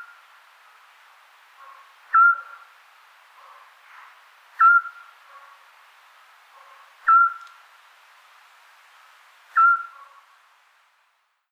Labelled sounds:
Eurasian Scops Owl (Otus scops)
- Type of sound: song